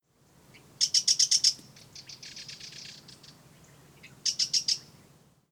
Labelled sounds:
Sardinian Warbler (Curruca melanocephala)
- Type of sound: call
- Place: Yumurtalık Lagünleri Milli Parkı (Halep çamı ormanı), Adana, Turkey
- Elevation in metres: 0
- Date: 2020-12-27 15:20